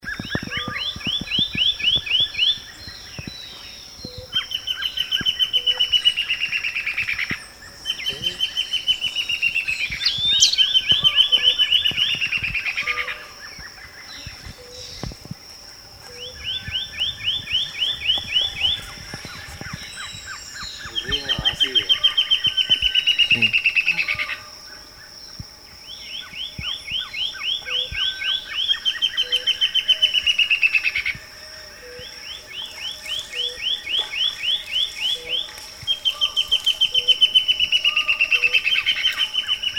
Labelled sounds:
White-browed Antbird (Myrmoborus leucophrys)
- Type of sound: song
- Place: Puerto Lopez, Meta, Colombia
- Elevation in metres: 170
- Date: 2013-03-05 05:00